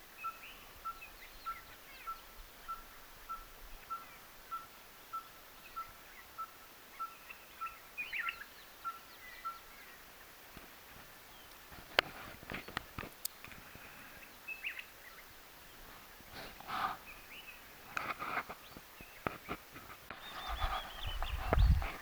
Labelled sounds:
Yellow-fronted Tinkerbird (Pogoniulus chrysoconus)
- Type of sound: call